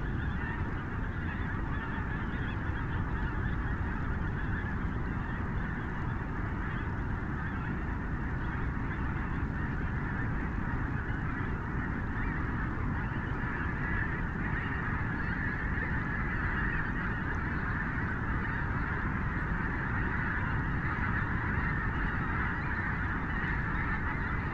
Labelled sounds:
Pink-footed Goose (Anser brachyrhynchus)